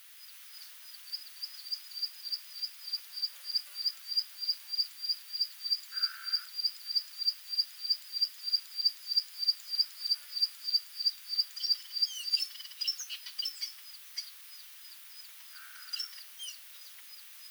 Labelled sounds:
River Prinia (Prinia fluviatilis)
- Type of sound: song
- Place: Mare de Ross Bethio, Saint-Louis, Senegal
- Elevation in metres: 0
- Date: 2018-10-06 13:45
- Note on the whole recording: At least two birds singing